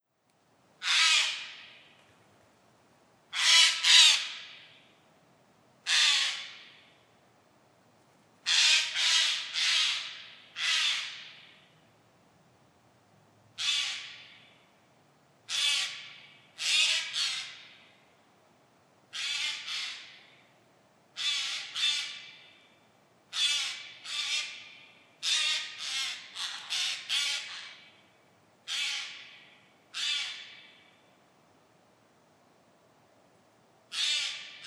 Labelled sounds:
Eurasian Jay (Garrulus glandarius)
- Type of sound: call
- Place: Stor-Bränntjärnmyran, Vindeln Municipality, Västerbottens län, Sweden
- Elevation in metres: 220
- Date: 2021-10-12 08:00